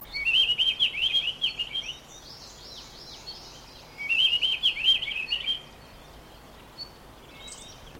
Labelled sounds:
White-browed Bush Robin (Tarsiger indicus)
- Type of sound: song
- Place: Wolong, near Wo Yu Ping, China
- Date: 1999-06-04
- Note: Previously published on AVoCet as AV5654. Certainty: 100%. ID determined by: not specifically indicated; recordist normally sees birds recorded and indicates if any question; matches knowns. GPS: xeno-canto. Habitat: in kind of dwarf forest, very mossy